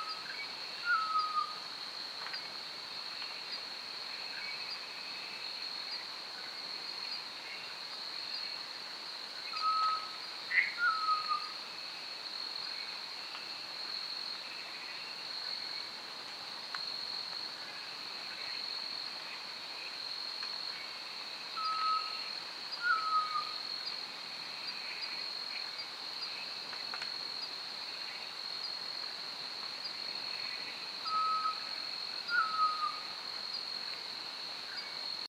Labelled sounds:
Mindanao Scops Owl (Otus mirus)
- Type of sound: song